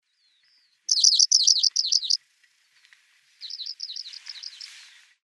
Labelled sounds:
African Pipit (Anthus cinnamomeus)